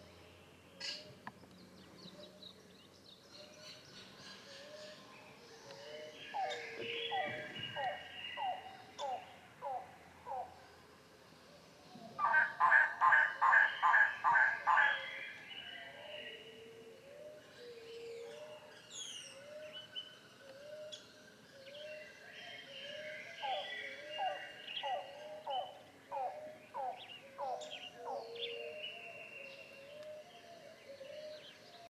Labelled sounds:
Yellow-billed Cuckoo (Coccyzus americanus)
- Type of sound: song